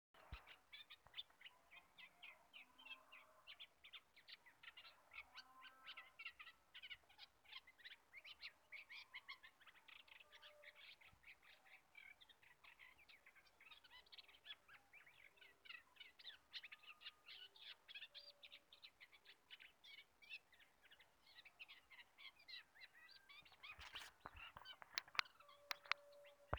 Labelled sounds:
Eastern Olivaceous Warbler (Iduna pallida)
- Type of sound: song
- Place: kwakilusu, oloitoktok, Kenya
- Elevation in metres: 1400
- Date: 2019-01-15 16:39
- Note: a bird moving between braches